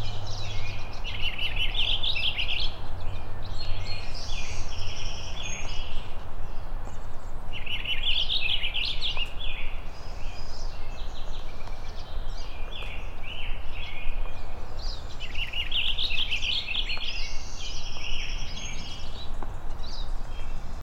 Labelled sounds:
Purple Finch (Haemorhous purpureus)